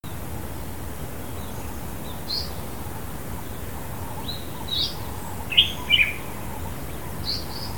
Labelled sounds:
African Paradise Flycatcher (Terpsiphone viridis)
- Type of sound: call
- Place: Kastanjeberg, Stellenbosch, Cape Winelands, Western Cape, South Africa
- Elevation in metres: 260
- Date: 2016-01-12 08:00